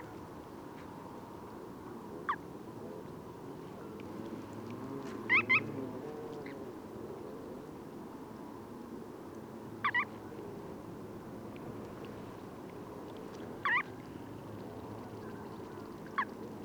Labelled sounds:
Red Knot (Calidris canutus)
- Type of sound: call